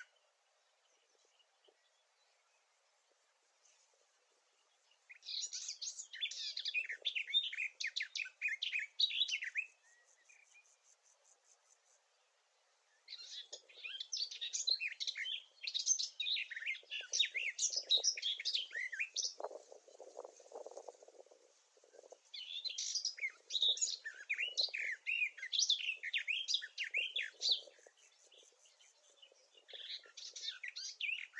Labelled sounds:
Garden Warbler (Sylvia borin)
- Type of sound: song